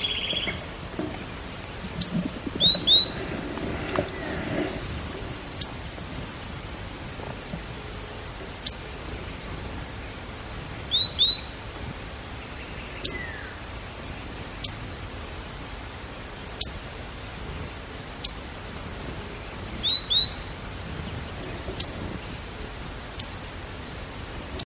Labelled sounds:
Purple-throated Euphonia (Euphonia chlorotica)
- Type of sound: call